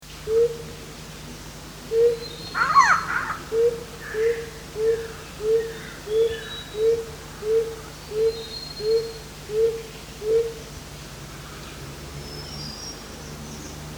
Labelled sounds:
Bare-headed Laughingthrush (Melanocichla calva)
- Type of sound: song
- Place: Mount Kinabalu, Sabah, Borneo, Malaysia
- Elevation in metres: 1700